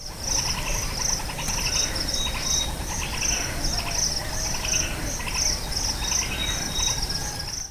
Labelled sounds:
Black Crake (Zapornia flavirostra)
- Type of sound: call
- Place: Simonga, Livingstone, Southern, Zambia
- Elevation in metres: 900
- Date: 2013-03-08 06:00